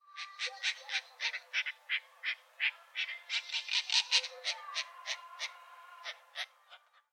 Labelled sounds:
Lilac-breasted Roller (Coracias caudatus)
- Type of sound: flight call
- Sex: female, male
- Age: adult
- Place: Pomfret (near Tosca), Bophirima, North West, South Africa
- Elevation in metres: 1100
- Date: 2022-04-11 17:00
- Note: Two birds chasing each other in the small village of Tosca